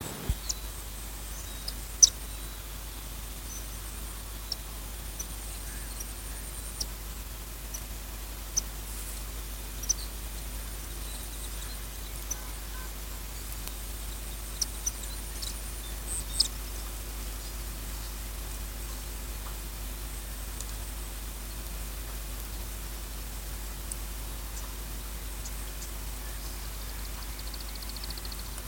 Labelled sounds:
Indian Silverbill (Euodice malabarica)
- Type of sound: call, song
- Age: adult
- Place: Chennai, Kanchipuram, Tamil Nadu, India
- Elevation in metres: 0
- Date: 2020-10-10 10:30